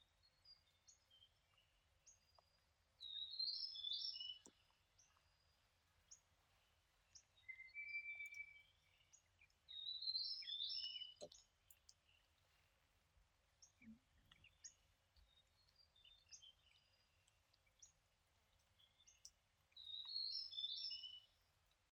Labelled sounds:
Huet's Fulvetta (Alcippe hueti)
- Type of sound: song